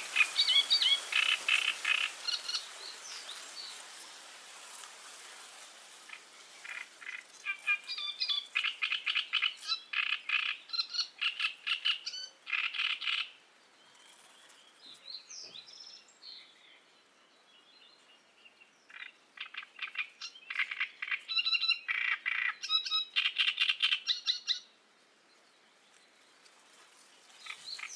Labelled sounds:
Great Reed Warbler (Acrocephalus arundinaceus)
- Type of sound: song